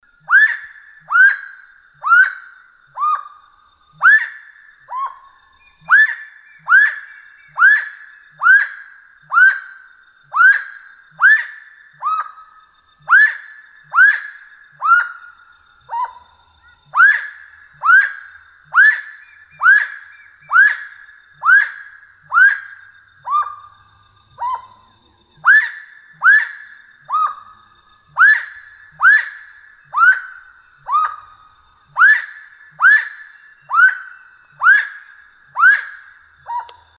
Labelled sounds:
Slaty-breasted Wood Rail (Aramides saracura)
- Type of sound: song
- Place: João Monlevade, Brazil
- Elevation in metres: 900
- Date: 2009-07-22 17:45
- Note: One individual, recorded just before dusk, after playback